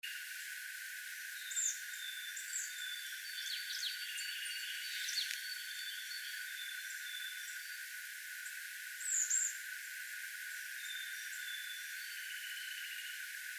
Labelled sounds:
Marsh Tit (Poecile palustris)
- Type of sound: song
- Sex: male
- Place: Cheboksary, gorod Cheboksary, Республика Чувашская - Чувашия, Russian Federation
- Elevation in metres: 190
- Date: 2014-03-24 16:00